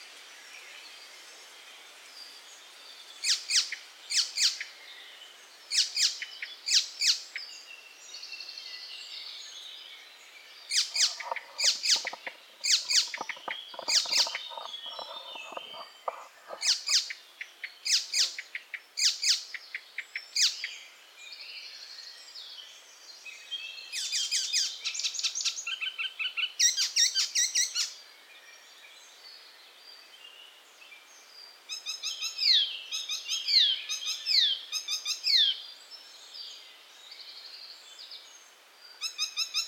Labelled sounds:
Icterine Warbler (Hippolais icterina)
- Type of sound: song